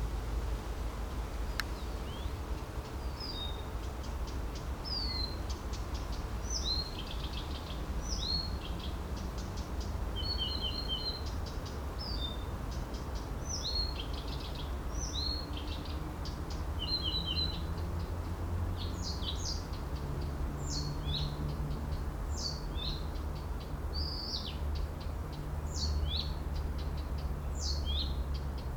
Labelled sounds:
Blyth's Reed Warbler (Acrocephalus dumetorum)
- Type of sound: song